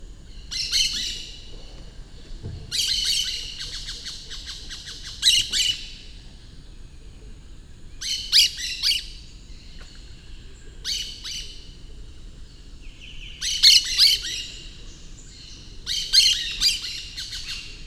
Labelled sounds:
Orange-chinned Parakeet (Brotogeris jugularis)
- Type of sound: call
- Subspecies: jugularis
- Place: El Castaño, Mapastepec, Chiapas, Mexico
- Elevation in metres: 10
- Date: 2018-10-07 11:30